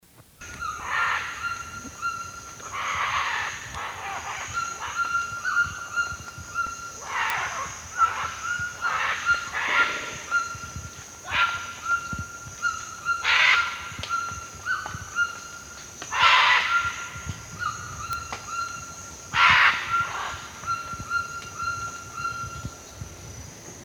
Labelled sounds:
Scarlet Macaw (Ara macao)
- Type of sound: flight call
- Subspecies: macao
- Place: Orellana: 'Maxus' road km 37 (27 km SSE Pompeya), Ecuador
- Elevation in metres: 250
- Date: 1994-07-07 7:00